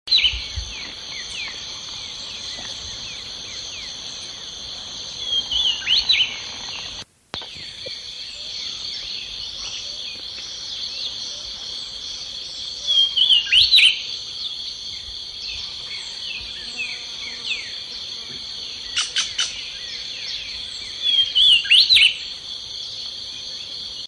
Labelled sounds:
Speckle-breasted Wren (Pheugopedius sclateri)
- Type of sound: song
- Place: nr Jean, Cajamarca, Peru
- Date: 2004-12-06